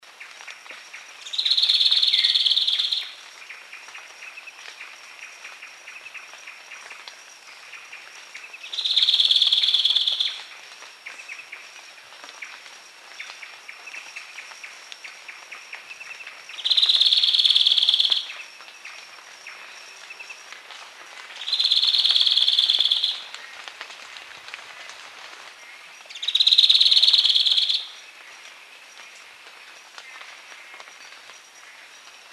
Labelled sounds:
Scalloped Antbird (Myrmoderus ruficauda)
- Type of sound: song
- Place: Estação Ecológica de Murici, Murici, Alagoas, Brazil
- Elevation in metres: 540
- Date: 2007-04-18 6:40